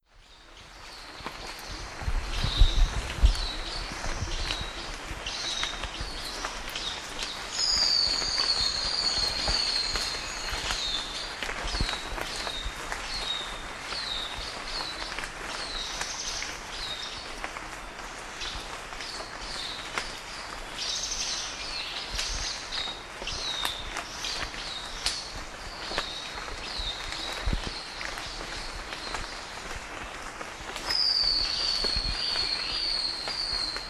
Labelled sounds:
Long-tailed Broadbill (Psarisomus dalhousiae)
- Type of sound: call, song
- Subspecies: psittacinus
- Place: Bukit Fraser, Raub, Pahang, Malaysia
- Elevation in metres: 1200
- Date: 2014-12-24 09:00